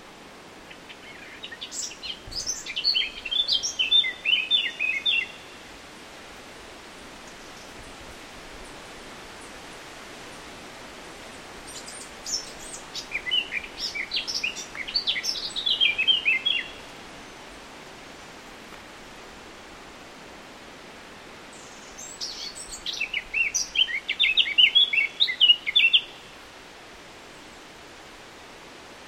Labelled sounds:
Eurasian Blackcap (Sylvia atricapilla)
- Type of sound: song